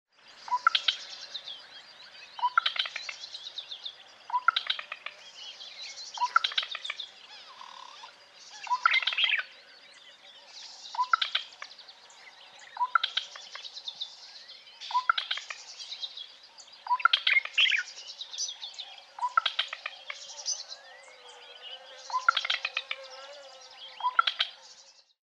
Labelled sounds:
Red-naped Bushshrike (Laniarius ruficeps)
- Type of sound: call
- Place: South of Yabello, Ethiopia
- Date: 2015-12-15 8:30